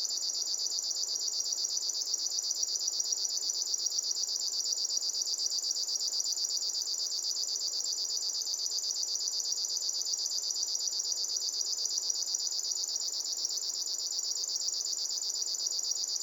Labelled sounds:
River Warbler (Locustella fluviatilis)
- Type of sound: song